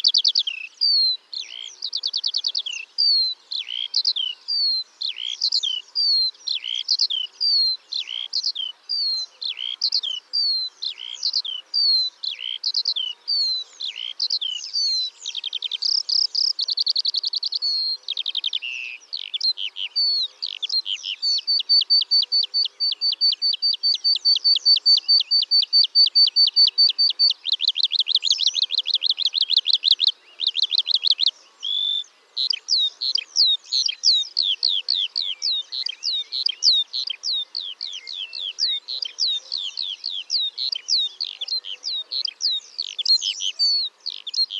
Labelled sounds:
Eurasian Skylark (Alauda arvensis)
- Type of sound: song